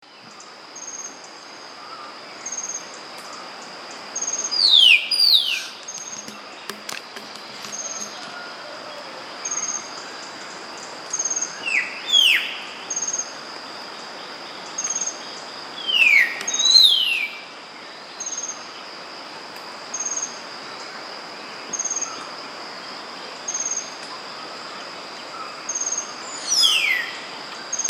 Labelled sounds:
Southern Hill Myna (Gracula indica)
- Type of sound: call
- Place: Doluwa (near Galaha), Kandy, Central Province, Sri Lanka
- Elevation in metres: 650
- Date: 2021-04-16 06:30